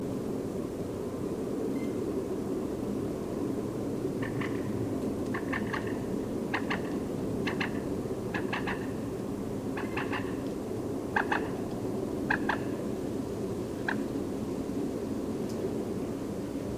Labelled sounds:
Common Moorhen (Gallinula chloropus)
- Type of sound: call, nocturnal flight call
- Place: Driel, Overbetuwe, Gelderland, Netherlands
- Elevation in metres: 10
- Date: 2018-03-15 01:30